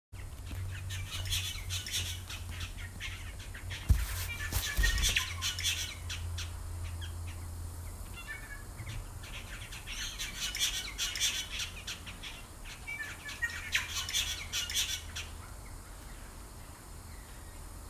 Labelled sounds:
Spangled Drongo (Dicrurus bracteatus)
- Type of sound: call
- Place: Douglas, Townsville City, Queensland, Australia
- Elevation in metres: 30
- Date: 2021-01-24 09:30
- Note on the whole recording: There were a number of birds in this perennial creek bed, possibly up to 10. There seemed to be both male and female and a number of younger birds. It was the first bright sunny day for over a month, and there was also a lot of other bird activity happening at this time